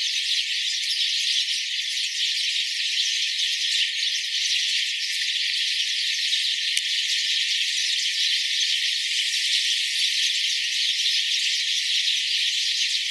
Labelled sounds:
Eurasian Tree Sparrow (Passer montanus)